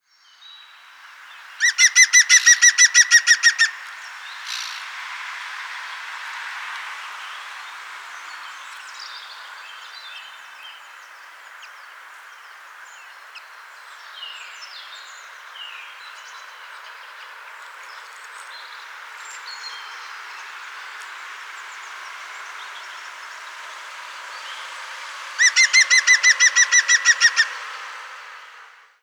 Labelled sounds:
European Green Woodpecker (Picus viridis)
- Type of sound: song
- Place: Castricum, Castricum, Noord-Holland, Netherlands
- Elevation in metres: 10
- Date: 2018-02-17 08:00